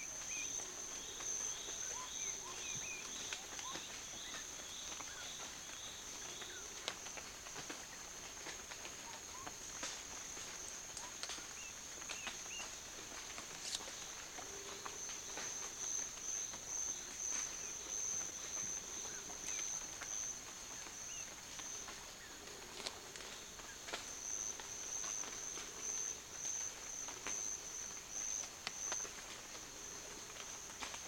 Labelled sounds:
Salvin's Curassow (Mitu salvini)
- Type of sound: call